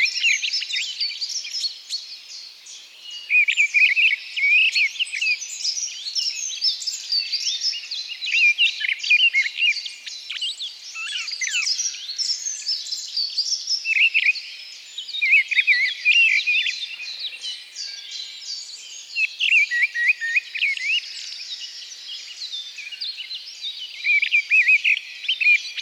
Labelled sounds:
Mistle Thrush (Turdus viscivorus)
- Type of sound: song